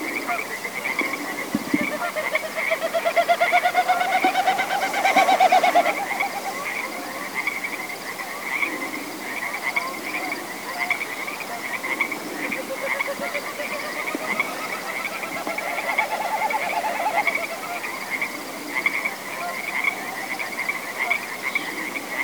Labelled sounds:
Wilson's Snipe (Gallinago delicata)
- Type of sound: winnowing
- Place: Ferench Glen, Harney County, Oregon, United States
- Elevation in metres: 1300
- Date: 2016-05-14 09:00
- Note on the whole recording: Large field with many Winnowing birds